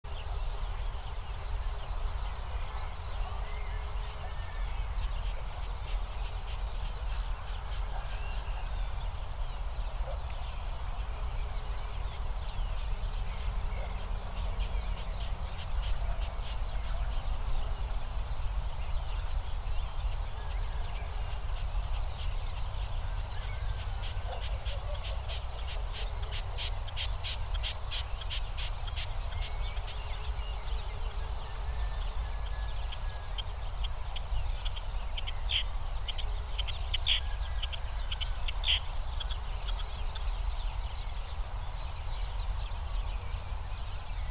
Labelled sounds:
Great Tit (Parus major)
- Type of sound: song
- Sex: male
- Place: espartinas, sevilla, andalucía, Spain
- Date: 2017-02-26
- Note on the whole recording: Grabado en un olivar avandonado cerca de otro que sí se laborea